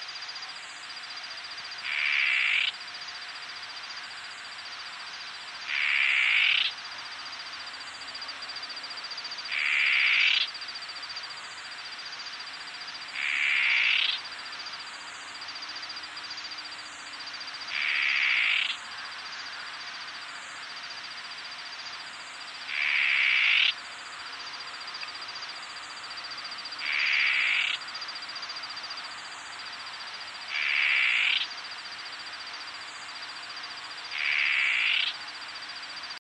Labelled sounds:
Rufous-capped Antshrike (Thamnophilus ruficapillus)
- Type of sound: alarm call